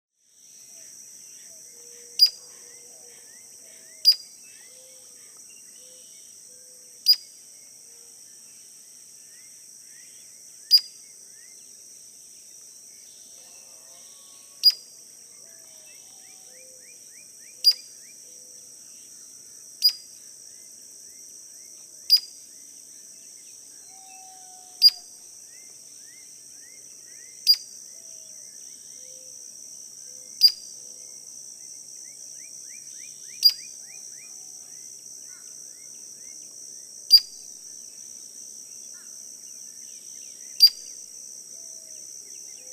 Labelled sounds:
Red-winged Blackbird (Agelaius phoeniceus)
- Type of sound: call, song
- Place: Viera Wetlands, Florida, United States
- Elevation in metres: 10
- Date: 2017-07-04 07:21